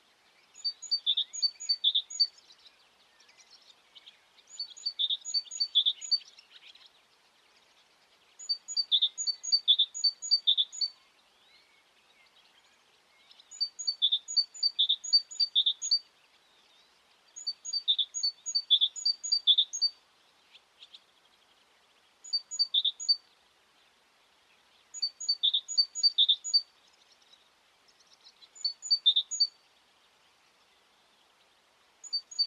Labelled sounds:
Great Tit (Parus major)
- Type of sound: song